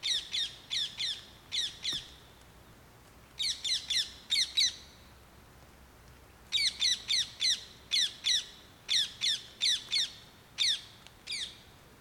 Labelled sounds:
Rose-ringed Parakeet (Psittacula krameri)